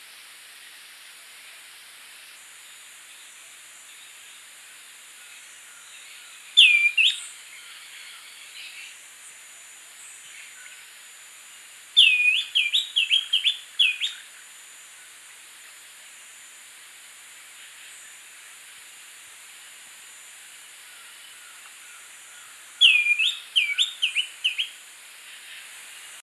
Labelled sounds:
Greenish Schiffornis (Schiffornis virescens)
- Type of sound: song